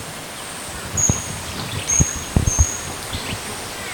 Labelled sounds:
Shining-blue Kingfisher (Alcedo quadribrachys)
- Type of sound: call
- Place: Djomo, Bayanga, Sangha-Mbare, Central African Republic
- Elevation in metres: 380
- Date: 2021-03-13 12:30